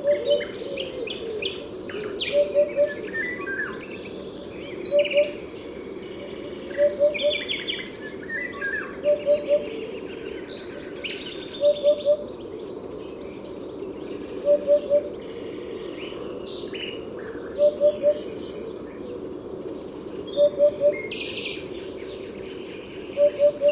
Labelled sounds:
Eurasian Hoopoe (Upupa epops)
- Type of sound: song